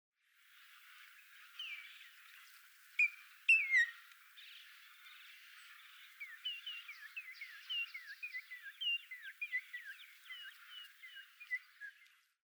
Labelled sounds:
Altamira Oriole (Icterus gularis)
- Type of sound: song
- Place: Bentsen-Rio Grande SP, Texas, United States
- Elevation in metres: 30
- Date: 2012-04-11 07:26